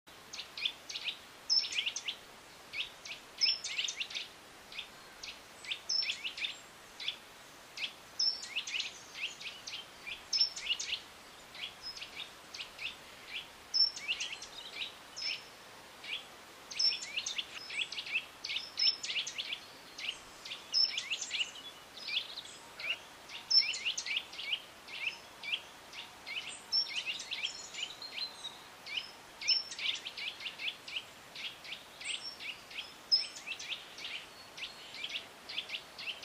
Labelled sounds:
Great Tit (Parus major)
- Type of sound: call
- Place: ruta galaroza-castaños del robledo, huelva, andalucía, Spain
- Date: 2015-10-21